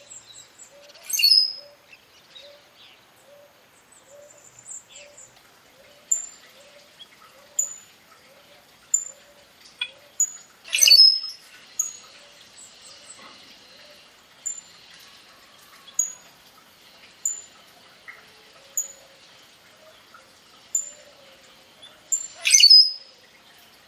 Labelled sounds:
Screaming Cowbird (Molothrus rufoaxillaris)
- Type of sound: call
- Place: Reserva do Setor Sítio de Recreio Caraíbas-Goiânia, Goiás, Brazil
- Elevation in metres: 750
- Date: 2021-12-19 6:27